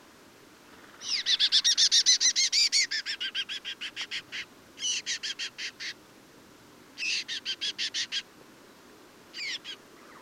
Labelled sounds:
Ground Tit (Pseudopodoces humilis)